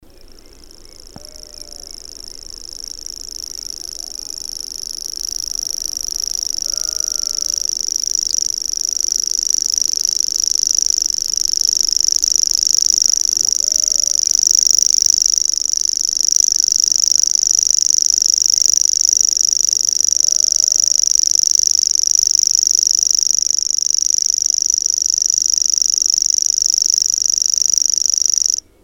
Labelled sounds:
Common Grasshopper Warbler (Locustella naevia)
- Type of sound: song
- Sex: male
- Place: Dervaig, Argyll and Bute, Scotland, United Kingdom
- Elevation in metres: 0
- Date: 2011-05-03 06:00
- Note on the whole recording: Grasshopper warbler singing ... parabolic reflector ... bird singing in scrubland